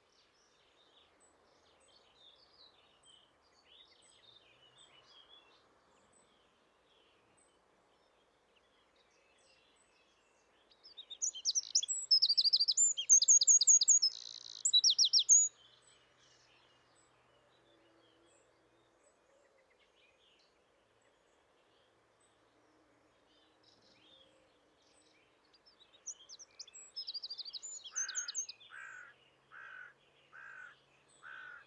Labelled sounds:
Song Thrush (Turdus philomelos)